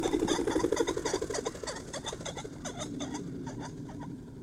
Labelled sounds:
Common Pheasant (Phasianus colchicus)
- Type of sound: flight call
- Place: Saint-Lucien, Yvelines, Île-de-France, France
- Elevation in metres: 130
- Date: 2020-10-28 08:30